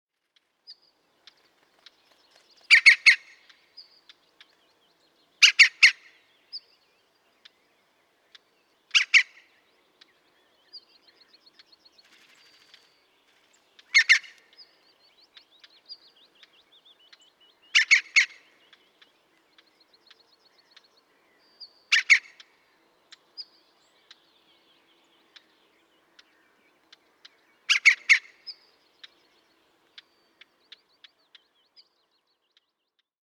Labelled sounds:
European Green Woodpecker (Picus viridis)
- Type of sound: call
- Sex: female
- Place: Grimmerud, Örlen Västra Götaland, Sweden
- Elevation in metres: 110
- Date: 2015-06-23 17:27